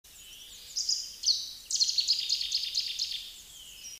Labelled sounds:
Cetti's Warbler (Cettia cetti)
- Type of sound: song
- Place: arroyo algarbe, hinojos, huelva, andalucía, Spain
- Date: 2016-01-26